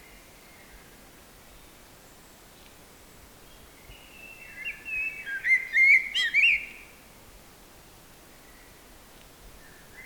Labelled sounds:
Common Blackbird (Turdus merula)
- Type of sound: song